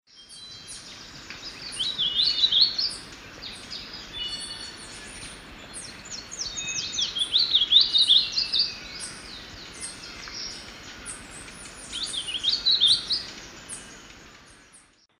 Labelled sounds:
Brown-capped Vireo (Vireo leucophrys)
- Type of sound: song
- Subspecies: josephae
- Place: Cotopaxi: Las Palmas-La Chala, Ecuador
- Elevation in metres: 1750